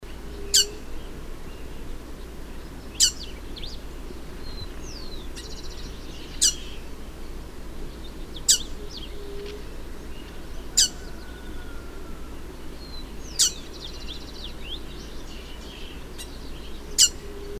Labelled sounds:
Black-and-white Seedeater (Sporophila luctuosa)
- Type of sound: call
- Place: Acobamba 11°46'S - 74°47'W, Huancayo, Peru
- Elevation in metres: 2318
- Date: 2007-05-25
- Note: ID 90% (only 'females')